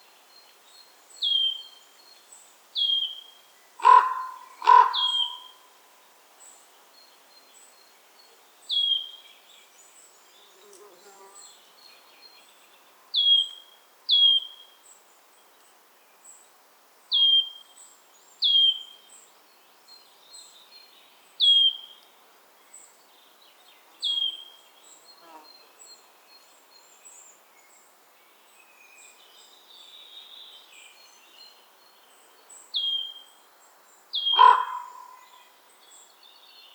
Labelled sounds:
Northern Raven (Corvus corax)
- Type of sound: song